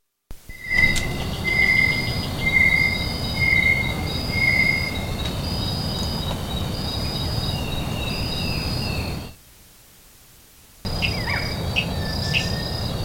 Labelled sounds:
Little Tinamou (Crypturellus soui)
- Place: PNN Tamá, Toledo, Norte de Santander, Colombia
- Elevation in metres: 1000
- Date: 1999-09-29